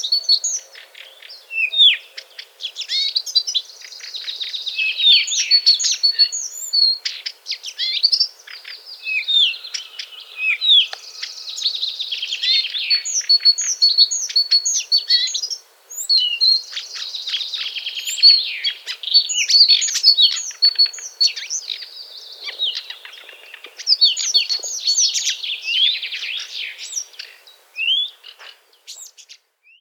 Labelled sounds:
Blyth's Reed Warbler (Acrocephalus dumetorum)
- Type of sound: song